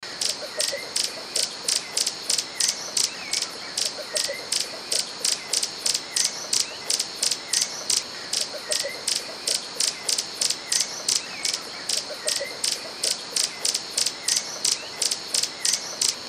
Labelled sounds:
Sapphire-spangled Emerald (Chionomesa lactea)
- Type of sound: song
- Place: Viçosa, Minas Gerais, Brazil
- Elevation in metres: 800
- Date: 2012-10-17 16:30